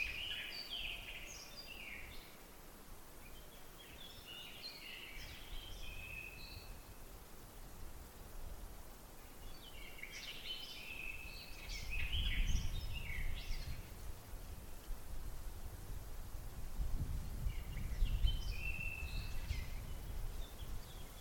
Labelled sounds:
Blue Rock Thrush (Monticola solitarius)
- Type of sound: song